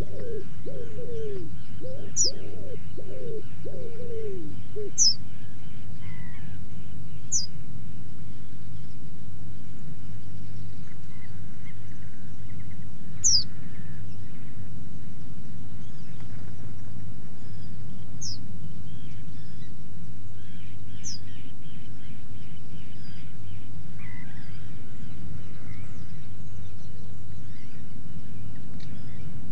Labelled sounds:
Common Reed Bunting (Emberiza schoeniclus)
- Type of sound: call